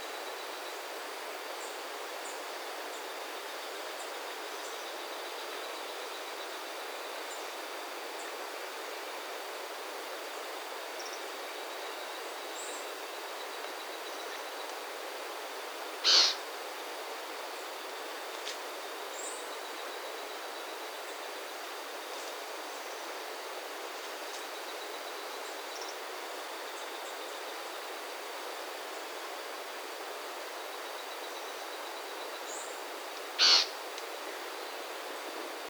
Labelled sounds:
Ochre-rumped Antbird (Drymophila ochropyga)
- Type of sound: call